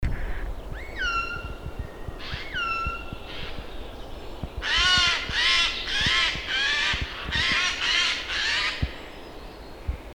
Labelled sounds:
Eurasian Jay (Garrulus glandarius)
- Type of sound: call
- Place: Lheebroekerzand, Drenthe, Netherlands
- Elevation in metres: 10
- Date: 2009-03-13
- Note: Also weird call at start of recording is of Jay!